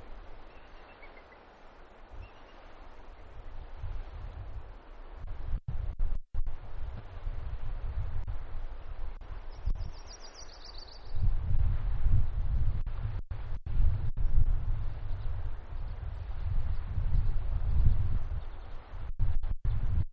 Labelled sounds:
Bald Eagle (Haliaeetus leucocephalus)
- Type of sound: call